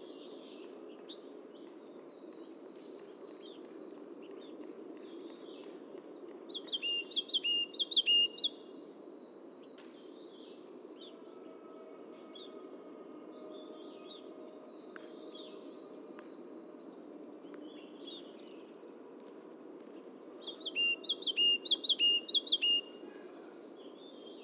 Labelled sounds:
Yellow-cheeked Tit (Machlolophus spilonotus)
- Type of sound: song